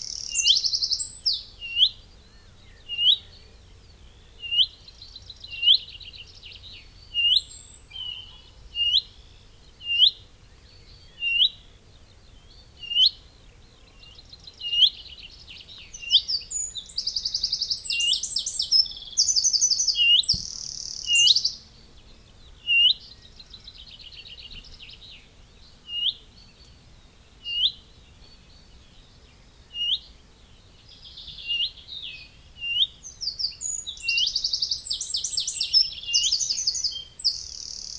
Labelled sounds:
Willow Warbler (Phylloscopus trochilus)